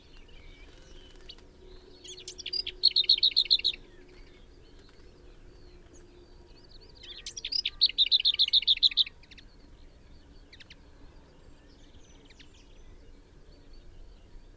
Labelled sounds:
Lesser Whitethroat (Curruca curruca)
- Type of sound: song
- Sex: male
- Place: Ryedale District (near Helperthorpe), North Yorkshire, England, United Kingdom
- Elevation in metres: 80
- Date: 2014-04-26 06:16